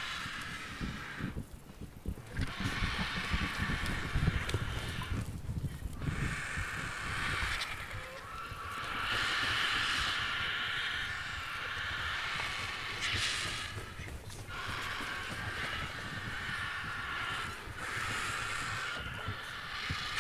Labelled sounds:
Griffon Vulture (Gyps fulvus)
- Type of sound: call